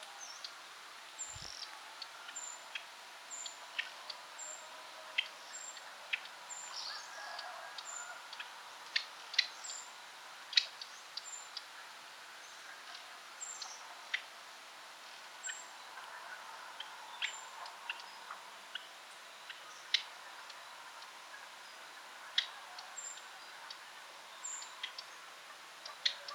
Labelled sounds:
Radde's Warbler (Phylloscopus schwarzi)
- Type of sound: call